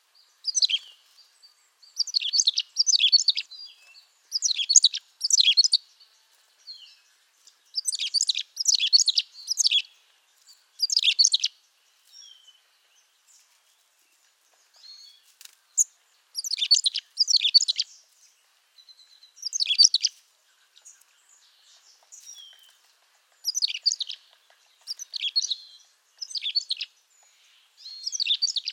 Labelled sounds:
Mexican Chickadee (Poecile sclateri)